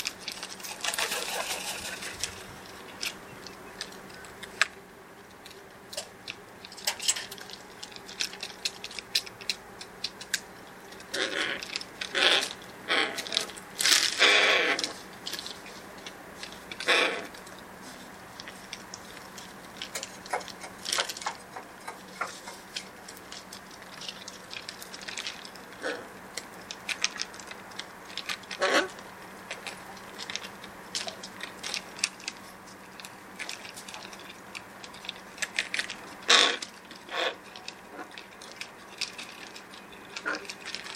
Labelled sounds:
Hooded Crow (Corvus cornix)